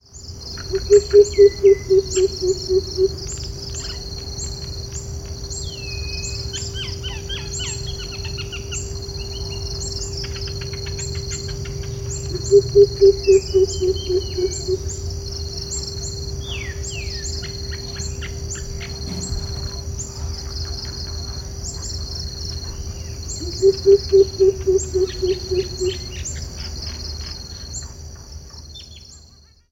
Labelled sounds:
Greater Coucal (Centropus sinensis)
- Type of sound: song
- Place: Tambon Khao Khram, Amphoe Mueang Krabi, Chang Wat Krabi, Thailand
- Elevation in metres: 20
- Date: 2009-01-04 07:00